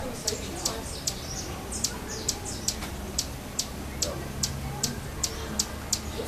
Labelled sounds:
Swallow-tailed Hummingbird (Eupetomena macroura)
- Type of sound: song
- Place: Getúlio Vargas, Getúlio Vargas, Rio Grande do Sul, Brazil
- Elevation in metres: 700
- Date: 2015-01-31 20:02